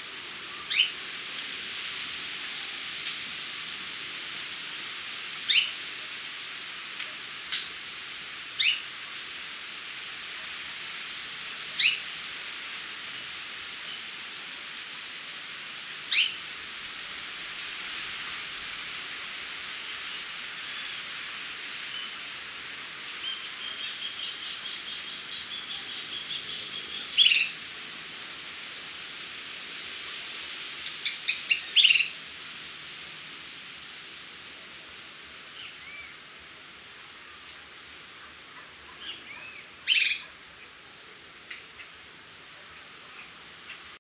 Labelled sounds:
Stripe-necked Tody-Tyrant (Hemitriccus striaticollis)
- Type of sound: call